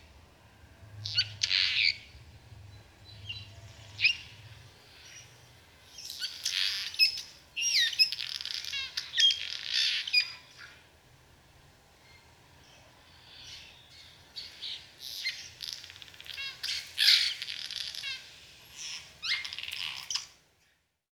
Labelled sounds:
American Cliff Swallow (Petrochelidon pyrrhonota)